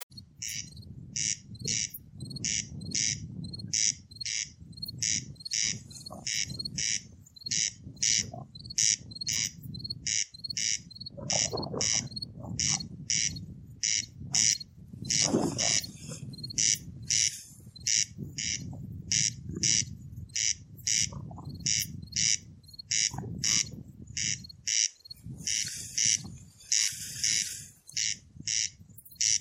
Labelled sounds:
Corn Crake (Crex crex)
- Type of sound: song
- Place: Trento, Provincia di Trento, Trentino-Alto Adige, Italy
- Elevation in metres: 850
- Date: 2012-06-17 23:00